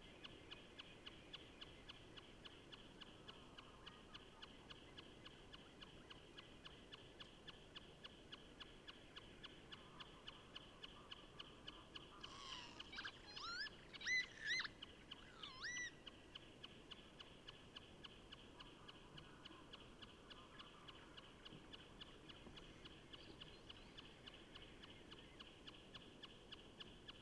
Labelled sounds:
Common Snipe (Gallinago gallinago)
- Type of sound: call